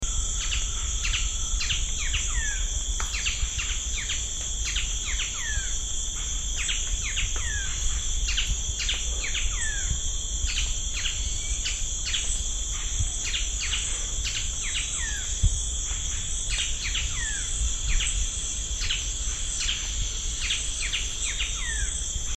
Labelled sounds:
Coraya Wren (Pheugopedius coraya)
- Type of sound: call?
- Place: Peru Puerto Almendra, Loreto, Peru
- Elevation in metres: 0
- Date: 2006-10-10 09:00